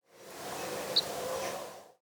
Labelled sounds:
Ortolan Bunting (Emberiza hortulana)
- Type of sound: flight call
- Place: Cordes-sur-Ciel, Tarn, Occitanie, France
- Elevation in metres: 280
- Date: 2022-09-04 07:20
- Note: High-pass filtered. hd-p2 + clippy em272 + 30cm parabola